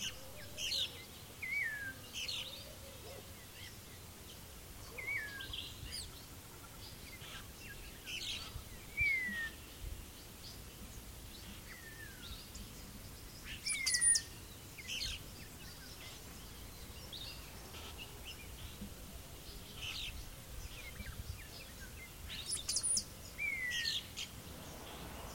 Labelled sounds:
Common Starling (Sturnus vulgaris)
- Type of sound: call